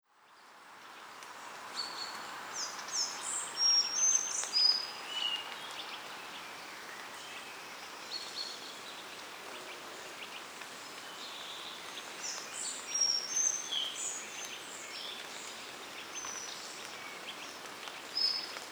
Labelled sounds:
Collared Flycatcher (Ficedula albicollis)
- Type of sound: song
- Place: Naturpark Stromberg-Heuchelberg, Baden-Württemberg, Germany
- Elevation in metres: 300
- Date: 2015-05-31
- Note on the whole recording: Singing in the rain. Morning. Edge of deciduous forest, close to orchard